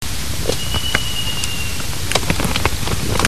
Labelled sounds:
Slaty-crowned Antpitta (Grallaricula nana)
- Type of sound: Song
- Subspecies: hallsi
- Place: Lepipuerto, Serrania de los Yariguies, Colombia
- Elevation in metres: 2900